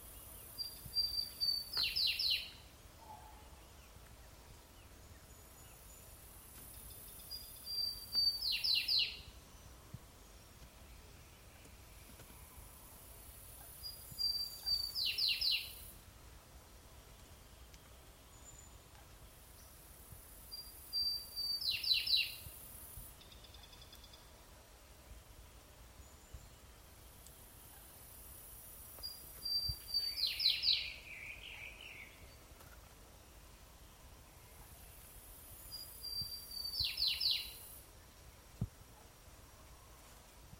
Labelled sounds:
Brown Emutail (Bradypterus brunneus)
- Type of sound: song